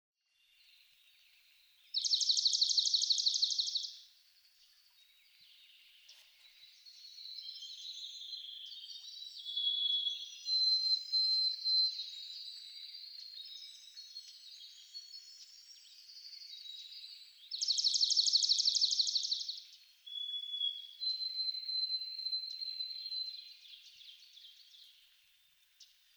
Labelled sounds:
Swamp Sparrow (Melospiza georgiana)
- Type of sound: song
- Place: Hedbom Logging Rd (near Floodwood), Aitkin County, Minnesota, United States
- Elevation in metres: 380
- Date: 2011-05-28 05:47